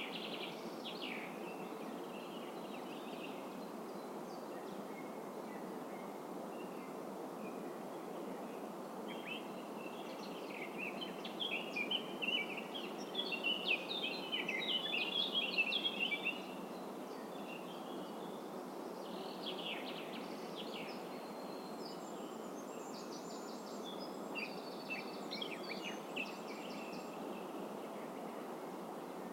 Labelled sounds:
Eurasian Blackcap (Sylvia atricapilla)
- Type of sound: song